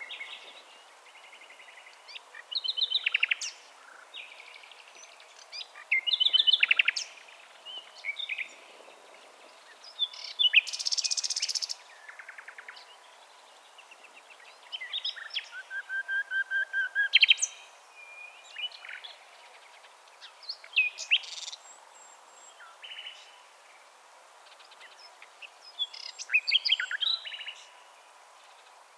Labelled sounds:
Common Nightingale (Luscinia megarhynchos)
- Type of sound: song